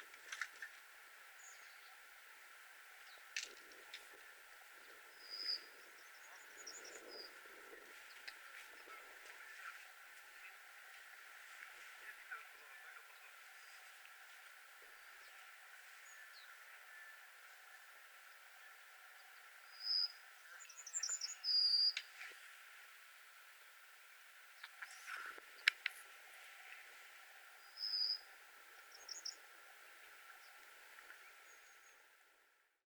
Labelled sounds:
Yellowhammer (Emberiza citrinella)
- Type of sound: song